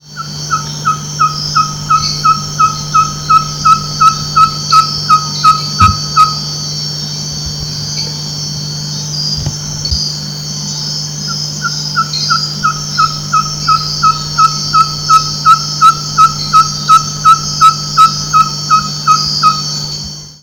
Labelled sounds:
Ferruginous Pygmy Owl (Glaucidium brasilianum)
- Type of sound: song
- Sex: male
- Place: Itacaré beach, Itacaré, Bahia State, Brazil
- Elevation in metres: 60
- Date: 2006-06-01 20:00